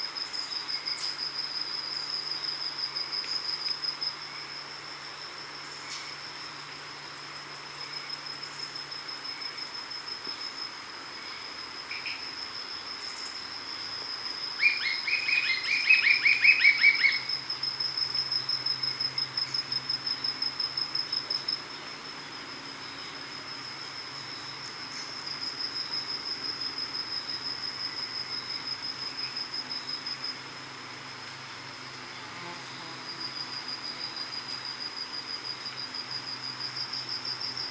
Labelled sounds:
Planalto Woodcreeper (Dendrocolaptes platyrostris)
- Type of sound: song